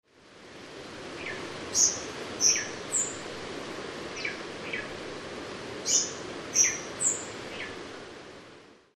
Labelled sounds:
Sulphur-breasted Myzomela (Myzomela jugularis)
- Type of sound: call
- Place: Caqalai Island, Fiji
- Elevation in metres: 1
- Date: 2012-06-12 10:27